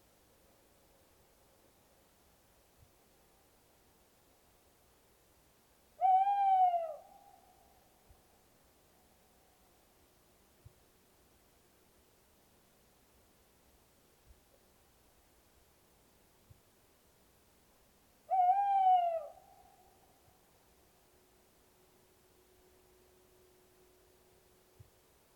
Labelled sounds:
Tawny Owl (Strix aluco)
- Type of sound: song